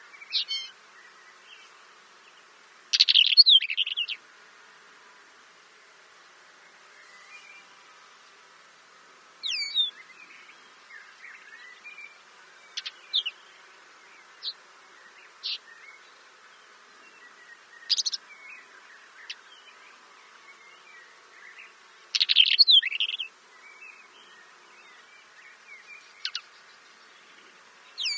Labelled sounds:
Western Black-eared Wheatear (Oenanthe hispanica)
- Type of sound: song